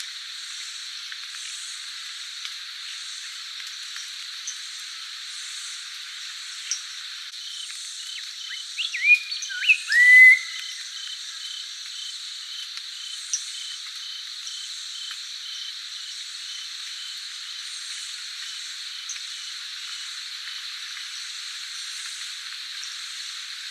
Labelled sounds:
Tanzanian Illadopsis (Illadopsis distans)